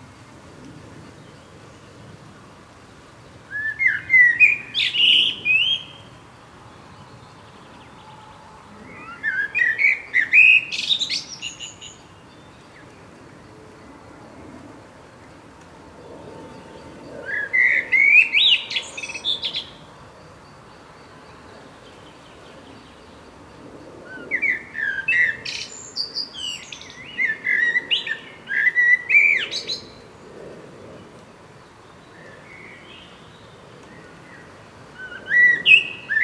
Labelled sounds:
Common Blackbird (Turdus merula)
- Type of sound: song